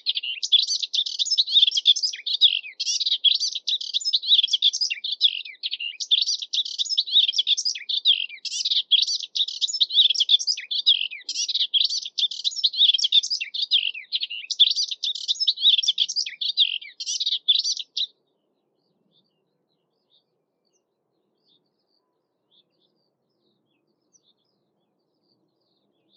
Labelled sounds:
Melodious Warbler (Hippolais polyglotta)
- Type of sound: song